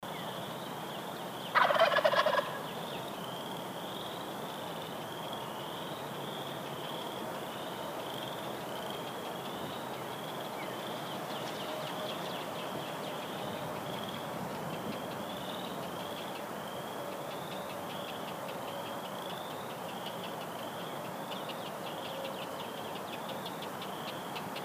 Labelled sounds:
Wild Turkey (Meleagris gallopavo)
- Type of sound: call
- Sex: male
- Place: Elsen's Hill, DuPage County, Illinois, United States
- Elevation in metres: 240
- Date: 2016-05-02 16:46